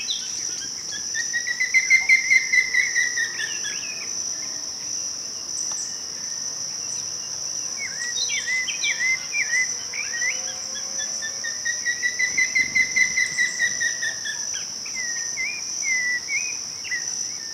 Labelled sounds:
Cocoa Woodcreeper (Xiphorhynchus susurrans)
- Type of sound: song